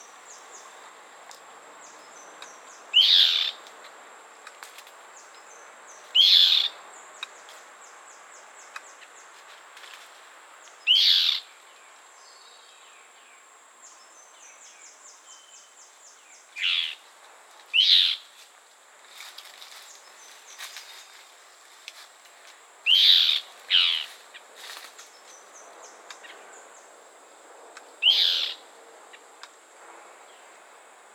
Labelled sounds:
Riparian Antbird (Cercomacroides fuscicauda)
- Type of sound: call
- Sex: female, male
- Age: adult
- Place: Area Protegida y Reserva Natural Aquicuana, Bolivia
- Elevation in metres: 140
- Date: 2021-08-30 15:07
- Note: The female makes a higher toned scream/call than the male. The first 3 calls were from the female. The call before the last call was from the male